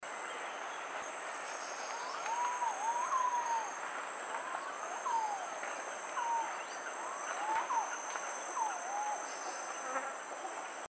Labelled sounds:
Thick-billed Green Pigeon (Treron curvirostra)
- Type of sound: song
- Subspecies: smicrus
- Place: North Siberut, Kepulauan Mentawai, West Sumatra, Indonesia
- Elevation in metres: 50
- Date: 2019-08-23 08:57
- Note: "Barusan Green Pigeon"